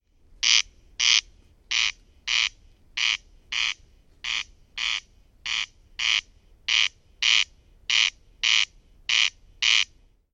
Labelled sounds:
Corn Crake (Crex crex)
- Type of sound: song
- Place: Steinburg (near Büttel), Schleswig-Holstein, Germany
- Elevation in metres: 0
- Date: 2013-05-13 02:27